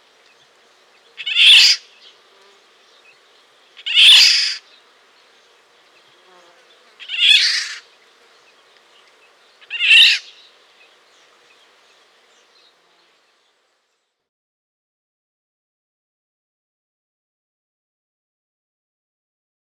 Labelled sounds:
Eurasian Golden Oriole (Oriolus oriolus)
- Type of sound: call